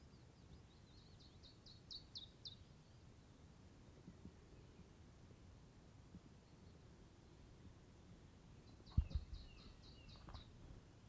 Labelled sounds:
Iberian Chiffchaff (Phylloscopus ibericus)
- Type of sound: song